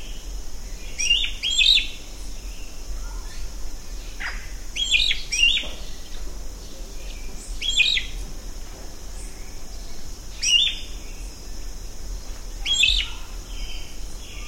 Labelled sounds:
Black-billed Thrush (Turdus ignobilis)
- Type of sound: call